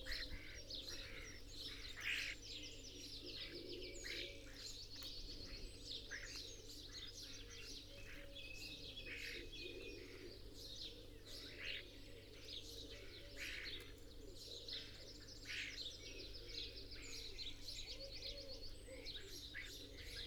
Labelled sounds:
Common Starling (Sturnus vulgaris)
- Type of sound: call